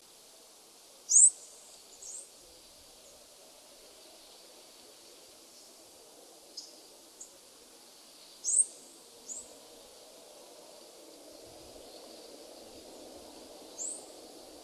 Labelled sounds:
Rufous-eared Brushfinch (Atlapetes rufigenis)
- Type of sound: call
- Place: Llanganuco lake area, Ancash, Peru
- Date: 2008-07-24 09:00
- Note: ID certainty 100%. (Archiv. tape 531 side A track 107 seq. A)